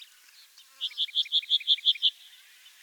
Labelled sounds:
Rock Wren (Salpinctes obsoletus)
- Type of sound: song
- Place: Monte Albán, Santa Cruz Xoxocotlán, Oaxaca, Mexico
- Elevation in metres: 1900
- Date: 2023-02-23 08:26